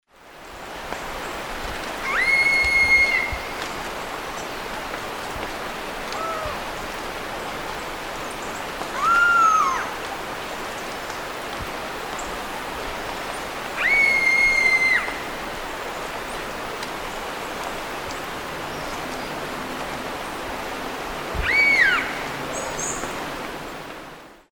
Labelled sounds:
Northern Mountain Cacique (Cacicus leucoramphus)
- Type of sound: call
- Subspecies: leucoramphus
- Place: Napo: upper Cordillera de los Huacamayos, Ecuador
- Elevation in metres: 2300